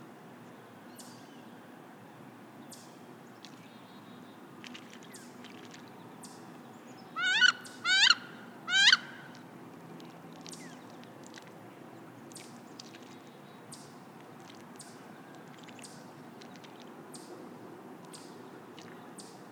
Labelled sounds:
Wood Duck (Aix sponsa)
- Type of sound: call